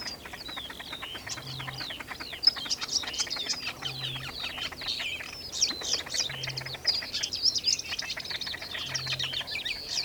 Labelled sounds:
Paddyfield Warbler (Acrocephalus agricola)
- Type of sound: song